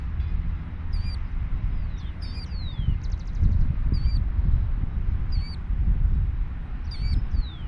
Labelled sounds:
Killdeer (Charadrius vociferus)
- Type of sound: call
- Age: nestling
- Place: Ecoparque Sabana, Colombia
- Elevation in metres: 2600
- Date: 2020-05-08 10:00